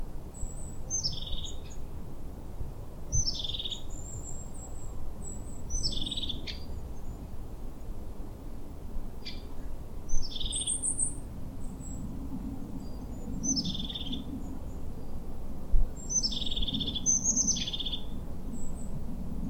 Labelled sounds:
European Crested Tit (Lophophanes cristatus)
- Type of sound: song
- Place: Hapert, Bladel, Noord-Brabant, Netherlands
- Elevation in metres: 30
- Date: 2017-01-21 10:50